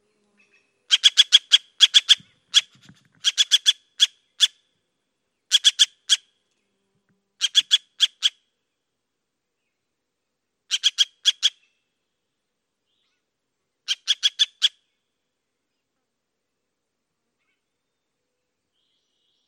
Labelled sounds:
White-tailed Jay (Cyanocorax mystacalis)
- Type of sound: call
- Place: Quebrada Frejolillo - Piura, Peru
- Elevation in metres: 500
- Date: 2015-07-05 08:30